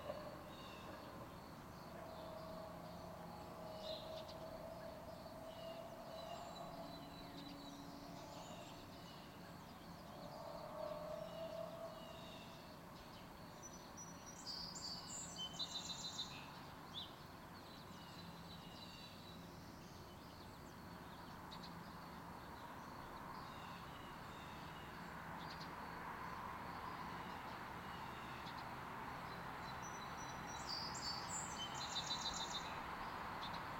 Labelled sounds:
Song Sparrow (Melospiza melodia)
- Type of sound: song